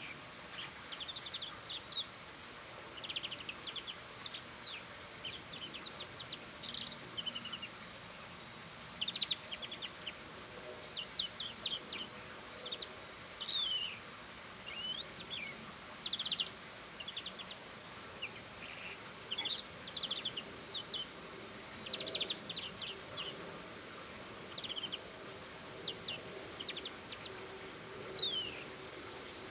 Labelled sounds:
European Greenfinch (Chloris chloris)
- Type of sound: song